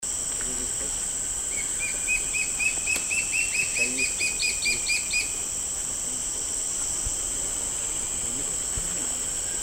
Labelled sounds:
Tiny Hawk (Accipiter superciliosus)
- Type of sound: call
- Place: San Lorenzo, Loreto, Peru
- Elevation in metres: 160
- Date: 2013-06-11 09:00